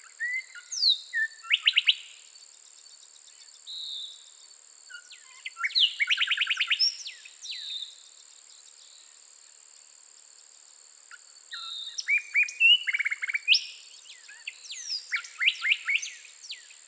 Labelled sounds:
Sinaloa Wren (Thryophilus sinaloa)
- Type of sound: song